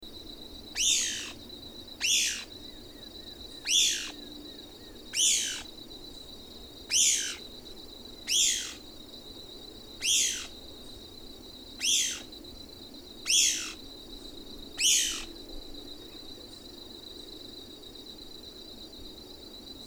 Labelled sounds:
Large-tailed Antshrike (Mackenziaena leachii)
- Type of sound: call
- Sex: female
- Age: adult
- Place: Santo André, Santo André, São Paulo- Estrada do Sal, Brazil
- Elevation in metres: 750
- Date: 2021-04-08 07:30